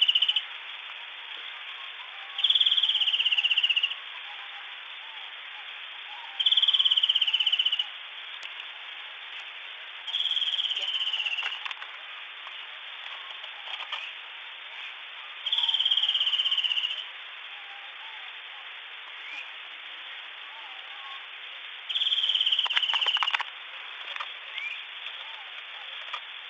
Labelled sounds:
Trilling Gnatwren (Ramphocaenus melanurus)
- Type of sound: song